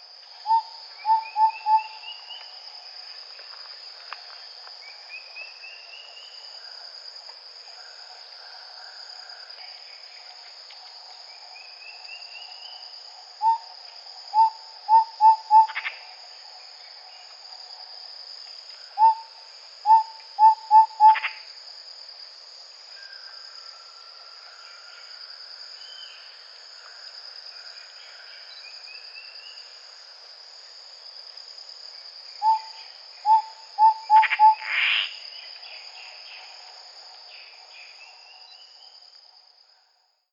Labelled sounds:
Fluffy-backed Tit-Babbler (Macronus ptilosus)